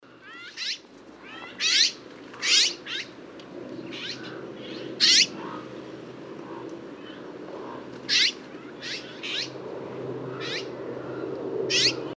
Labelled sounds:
Azure-winged Magpie (Cyanopica cyanus)
- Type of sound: call
- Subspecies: cyanus
- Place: Khairkan Uul below, Mongolia
- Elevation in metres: 1260
- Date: 2013-06-10 11:56